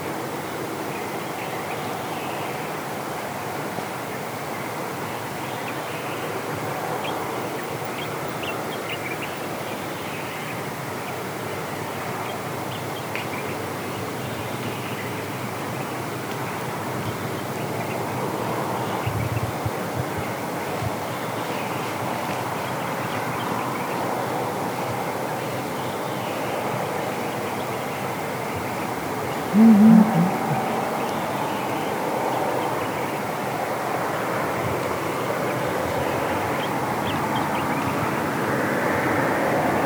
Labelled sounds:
Blakiston's Fish Owl (Bubo blakistoni)
- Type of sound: song